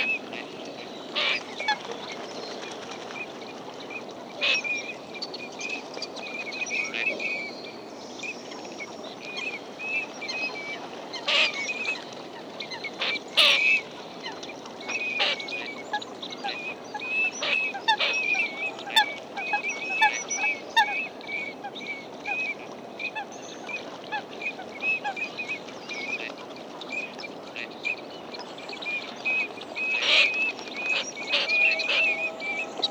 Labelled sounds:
Eurasian Teal (Anas crecca)
- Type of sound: call